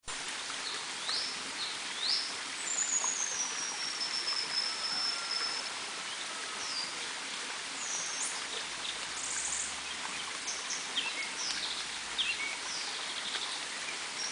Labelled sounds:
White-crowned Forktail (Enicurus leschenaulti)
- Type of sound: mimic, song
- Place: Yaan Shi, Sichuan Sheng, China
- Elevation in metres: 1500
- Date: 2015-03-23 11:30
- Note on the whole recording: same individual bird from XC299796 and XC299795